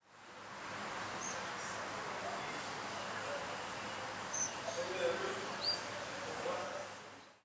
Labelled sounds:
European Pied Flycatcher (Ficedula hypoleuca)
- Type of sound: nocturnal flight call
- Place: Urbanização Mato Santo Espírito, Tavira, Faro, Portugal
- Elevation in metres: 30
- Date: 2021-09-12 00:17
- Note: Periparus ater at 00:05